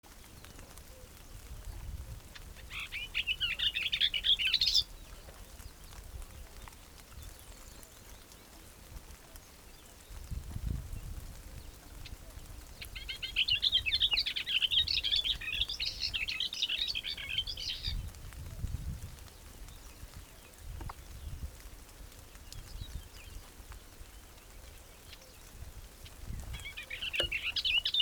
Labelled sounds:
Booted Warbler (Iduna caligata)
- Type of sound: song
- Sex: male
- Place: Sursky District, Ulyanovskaya oblast', Russian Federation
- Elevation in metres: 110
- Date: 2019-05-22 06:00